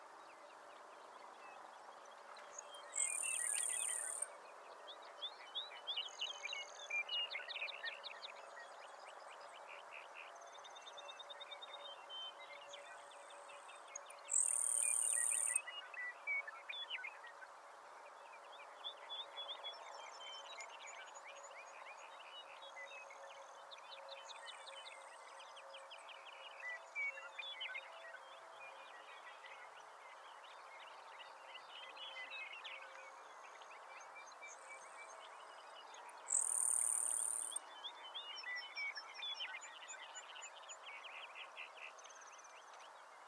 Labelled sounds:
Grasshopper Sparrow (Ammodramus savannarum)
- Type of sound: song
- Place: Norfolk, Larimer County, Colorado, United States
- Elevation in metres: 1800
- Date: 2016-06-15 06:50
- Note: Roadside post in shortgrass prairie. Recording high-pass filtered for clarity